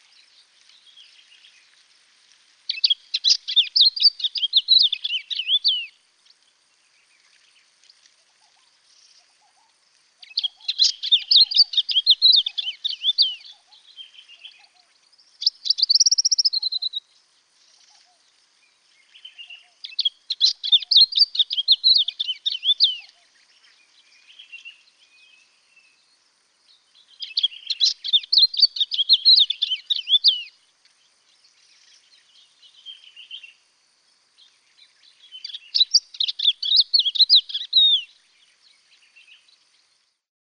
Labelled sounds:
Northern Crombec (Sylvietta brachyura)